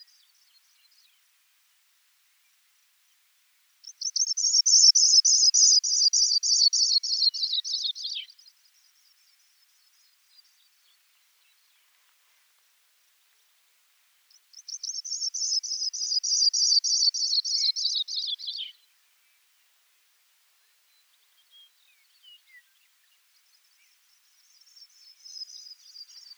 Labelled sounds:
Sprague's Pipit (Anthus spragueii)
- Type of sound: flight song